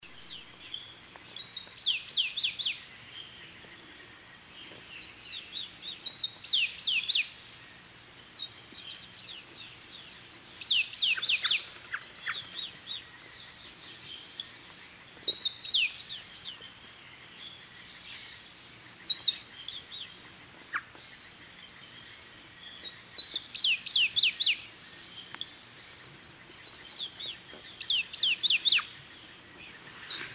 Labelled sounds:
Yellow-breasted Brushfinch (Atlapetes latinuchus)
- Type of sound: song
- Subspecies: comptus
- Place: Azuay: Guagualoma, Ecuador
- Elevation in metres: 3150
- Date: 1993-02-12 06:24